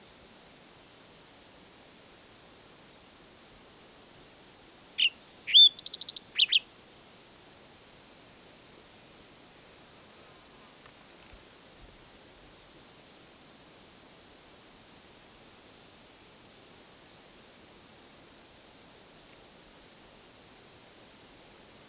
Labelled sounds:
Green-tailed Towhee (Pipilo chlorurus)